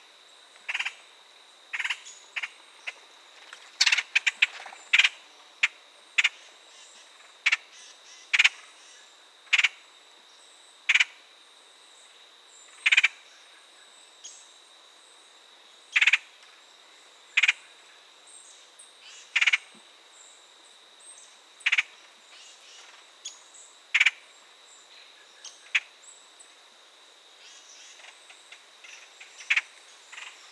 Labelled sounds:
Red-headed Woodpecker (Melanerpes erythrocephalus)
- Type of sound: call